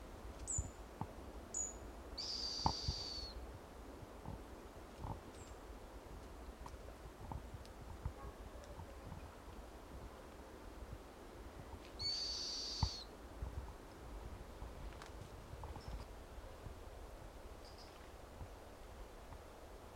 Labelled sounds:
Patagonian Tyrant (Colorhamphus parvirostris)
- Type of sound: song
- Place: El Tabo, San Antonio, Región de Valparaíso, Chile
- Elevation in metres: 50
- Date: 2016-04-28 14:00